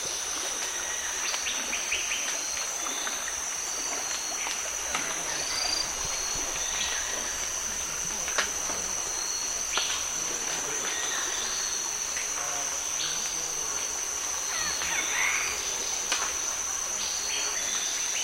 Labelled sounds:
Raffles's Malkoha (Rhinortha chlorophaea)
- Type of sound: call